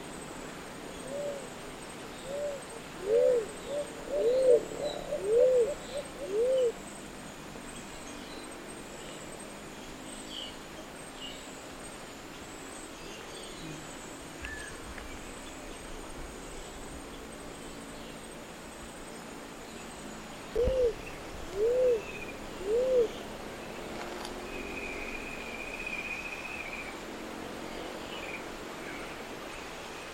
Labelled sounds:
Wallace's Fruit Dove (Ptilinopus wallacii)
- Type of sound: song